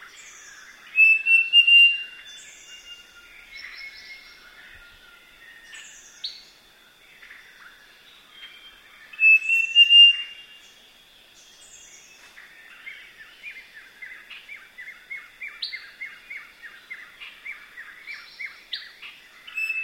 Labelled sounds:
Scaly-breasted Illadopsis (Illadopsis albipectus)
- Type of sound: song